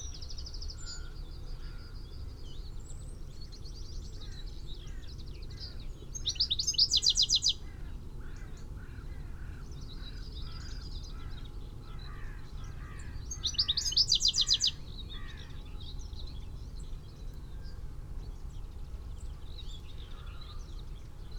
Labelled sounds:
European Goldfinch (Carduelis carduelis)